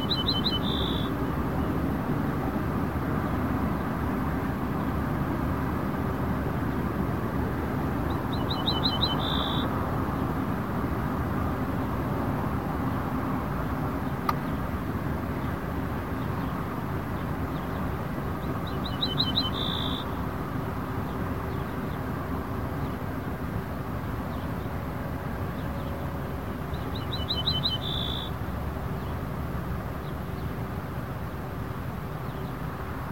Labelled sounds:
Ortolan Bunting (Emberiza hortulana)
- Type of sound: song